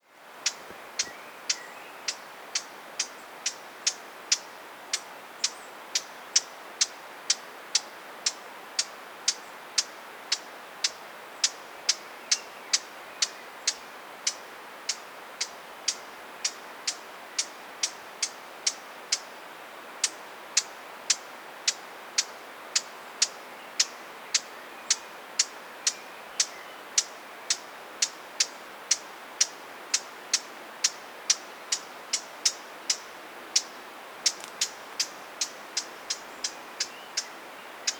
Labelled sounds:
Eurasian Blackcap (Sylvia atricapilla)
- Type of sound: call
- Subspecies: heineken
- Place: Madeira, Madeira, Portugal
- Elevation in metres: 550
- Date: 2016-05-02 19:30